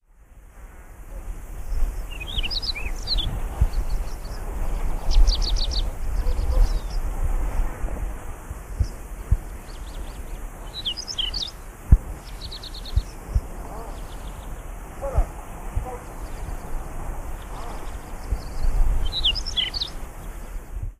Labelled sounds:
Chinese Rubythroat (Calliope tschebaiewi)
- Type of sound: song
- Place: Kanda Shan Pass, Qinghai, China
- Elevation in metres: 3800
- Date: 2013-06-19 09:00